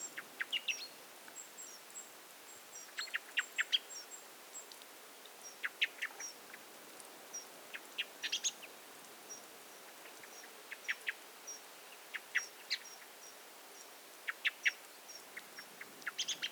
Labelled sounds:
Song Thrush (Turdus philomelos)
- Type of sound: alarm call